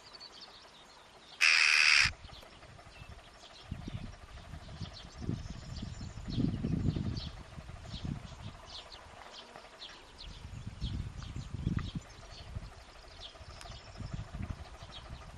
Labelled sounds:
Western Jackdaw (Coloeus monedula)
- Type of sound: call